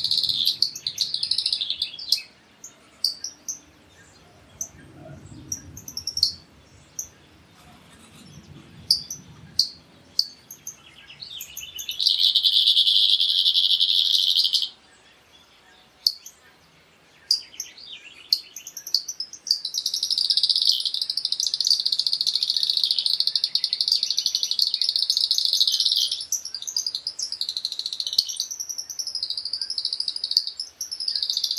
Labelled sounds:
Fork-tailed Flycatcher (Tyrannus savana)
- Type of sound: song